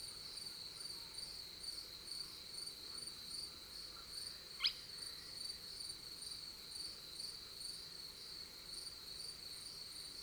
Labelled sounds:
Spotted Crake (Porzana porzana)
- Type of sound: nocturnal flight call
- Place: Guerfand, Saône-et-Loire, Bourgogne-Franche-Comté, France
- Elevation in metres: 200
- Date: 2021-06-15 02:00